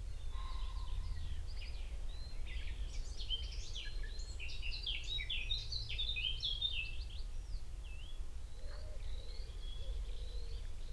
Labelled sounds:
Eurasian Blackcap (Sylvia atricapilla)
- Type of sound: song